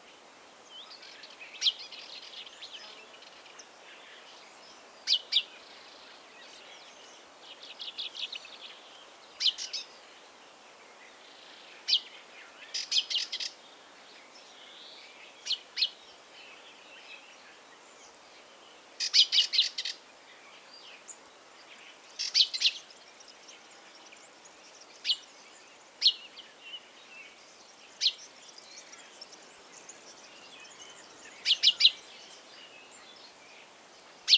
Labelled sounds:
Common Chaffinch (Fringilla coelebs)
- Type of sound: call